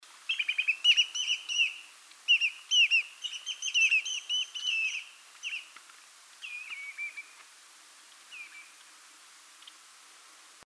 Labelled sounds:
Common Redshank (Tringa totanus)
- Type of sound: flight call
- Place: Nahud, Al Birk mangroves, Aseer Province, Saudi Arabia
- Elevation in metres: 0
- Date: 2021-12-07 08:31